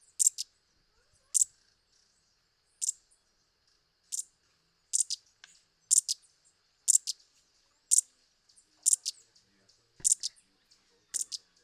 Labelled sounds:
Lesser Violetear (Colibri cyanotus)
- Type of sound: song
- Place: Paz de las Aves, Pichincha, Ecuador
- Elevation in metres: 1800
- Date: 2019-08-30 07:30